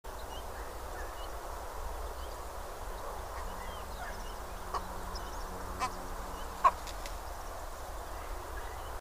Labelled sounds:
Western Cattle Egret (Bubulcus ibis)
- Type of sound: call
- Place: espartinas, sevilla, andalucía, Spain
- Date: 2017-01-13
- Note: Grabado en una finca de olivar avandonada cerca de otra que sí está en explotación